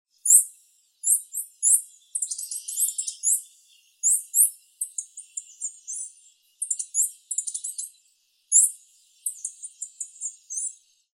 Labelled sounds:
Golden-winged Sparrow (Arremon schlegeli)
- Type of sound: call
- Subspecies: canidorsum
- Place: Villanueva, Santander Department, Colombia
- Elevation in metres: 1500
- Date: 2007-10-09 7:20